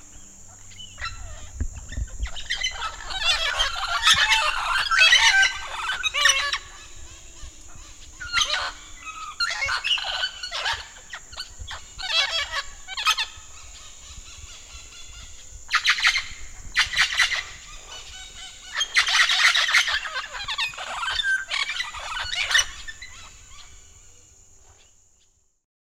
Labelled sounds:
Northern Mealy Amazon (Amazona guatemalae)
- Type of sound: call